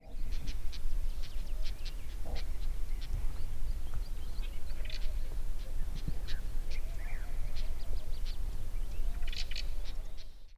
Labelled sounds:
Pied Wheatear (Oenanthe pleschanka)
- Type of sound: call
- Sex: female
- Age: adult
- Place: Tanomah, Tanomah, Aseer Province, Saudi Arabia
- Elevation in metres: 2300
- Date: 2022-03-31 06:00
- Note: Slight buzzy or burry calls from migrant female using soil heaps in old, disused field. Also Yemen Thrush